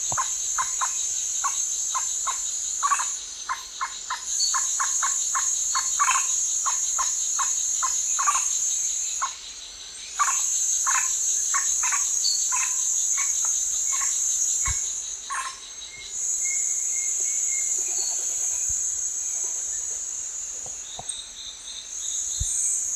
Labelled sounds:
Pale-billed Woodpecker (Campephilus guatemalensis)
- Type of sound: call
- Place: Casa Calateas, Costa Rica
- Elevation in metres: 140
- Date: 2016-10-15 05:30